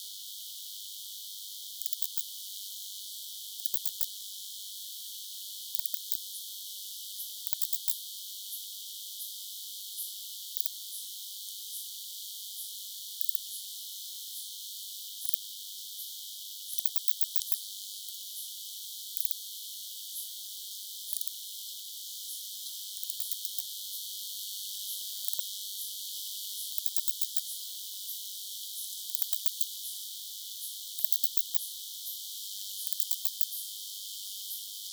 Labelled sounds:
Dodecanese Bright Bush-cricket (Poecilimon deplanatus)
- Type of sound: calling song